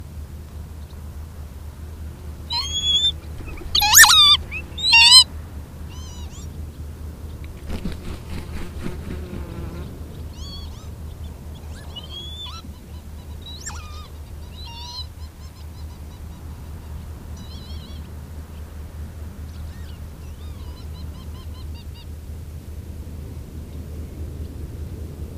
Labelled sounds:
Northern Lapwing (Vanellus vanellus)
- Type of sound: call
- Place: Ireland (near Tacumshane), Wexford, County Wexford, Ireland
- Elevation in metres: 0
- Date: 2021-09-15 07:00